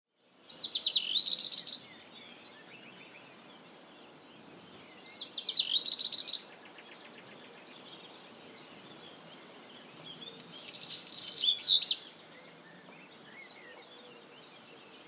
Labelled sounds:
Black Redstart (Phoenicurus ochruros)
- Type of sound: song
- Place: Cordes-sur-Ciel, Tarn, Occitanie, France
- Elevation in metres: 280
- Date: 2022-05-23 06:30
- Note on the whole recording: High-pass filtered. m10 + int